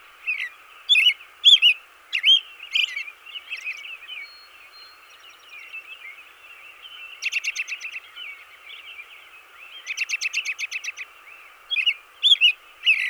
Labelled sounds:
American Robin (Turdus migratorius)